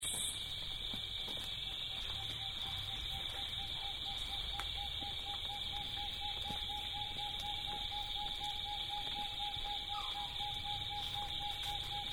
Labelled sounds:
Rufescent Screech Owl (Megascops ingens)
- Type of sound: song
- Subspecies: colombianus
- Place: Las Tangaras. El Carmen. Choco, Colombia
- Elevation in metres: 1700
- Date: 2013-02-02 19:00